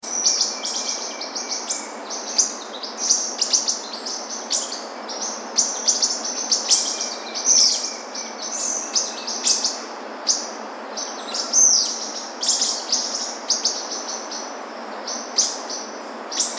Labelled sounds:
Olive-green Tanager (Orthogonys chloricterus)
- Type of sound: call, song
- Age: adult
- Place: Reserva Biológica do Tinguá, Nova Iguaçu, RJ, Brazil
- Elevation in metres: 300
- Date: 2020-11-07 08:00